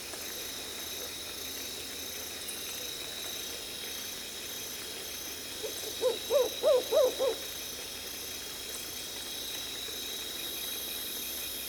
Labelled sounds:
Mottled Owl (Strix virgata)